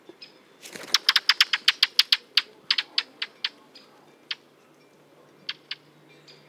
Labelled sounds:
Ring Ouzel (Turdus torquatus)
- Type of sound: flight call
- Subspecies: torquatus
- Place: Gänsbrunnen, Thal District, Canton of Solothurn, Switzerland
- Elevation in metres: 950
- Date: 2017-10-20 17:00